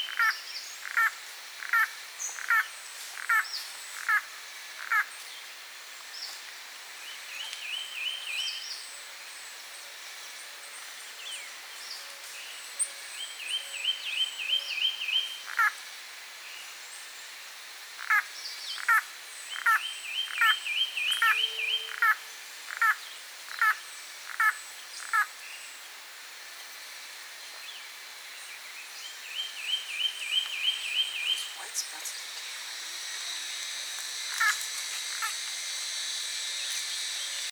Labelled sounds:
Rio de Janeiro Antbird (Cercomacra brasiliana)
- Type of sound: song